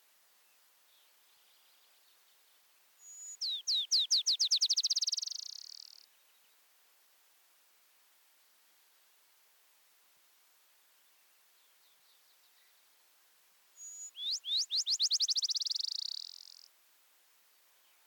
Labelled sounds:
Black-chinned Sparrow (Spizella atrogularis)
- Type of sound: song